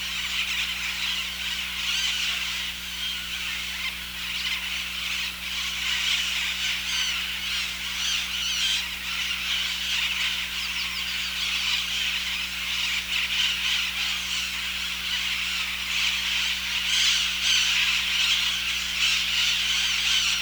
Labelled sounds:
Blue-crowned Parakeet (Thectocercus acuticaudatus)
- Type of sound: flight call